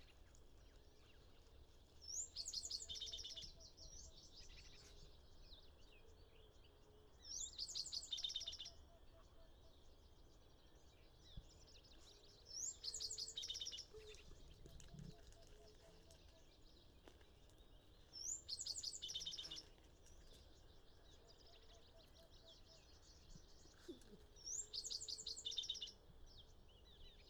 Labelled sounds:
Oaxaca Sparrow (Aimophila notosticta)
- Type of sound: song